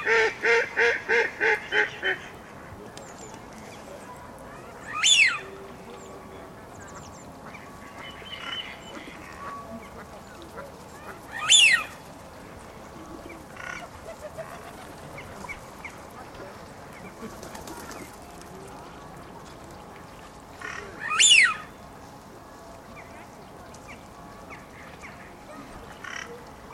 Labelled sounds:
Eurasian Wigeon (Mareca penelope)
- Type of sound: call